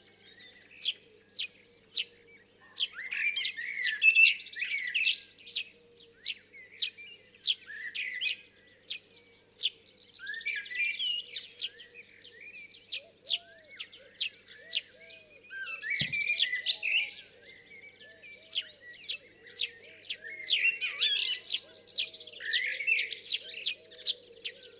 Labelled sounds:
Common Blackbird (Turdus merula)
- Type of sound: song